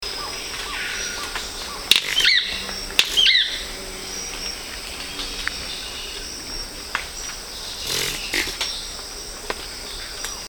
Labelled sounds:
White-bearded Manakin (Manacus manacus)
- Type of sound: call, song
- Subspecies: expectatus
- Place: Federico Roman, Pando Department, Bolivia
- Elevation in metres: 160
- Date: 2018-08-03 07:30